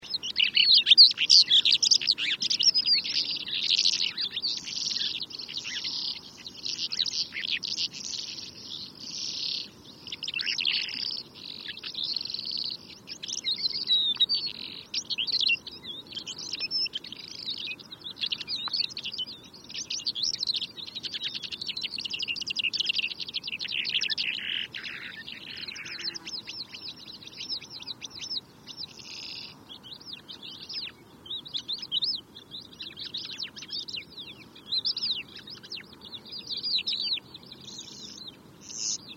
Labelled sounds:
Calandra Lark (Melanocorypha calandra)
- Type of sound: song
- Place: Timoneda d'Alfés, Lleida, Catalonia, Spain
- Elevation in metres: 190
- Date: 2017-02-25 12:08